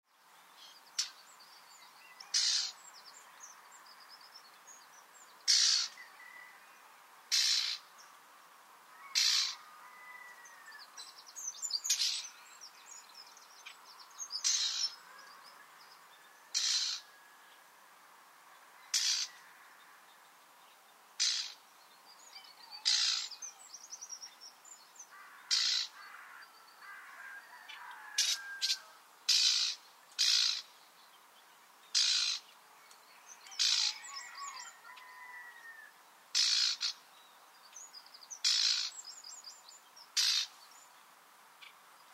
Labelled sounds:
Eurasian Reed Warbler (Acrocephalus scirpaceus)
- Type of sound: call
- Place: Buytenpark west, Zoetermeer, ZH, Netherlands
- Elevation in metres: -5
- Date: 2012-07-25 05:50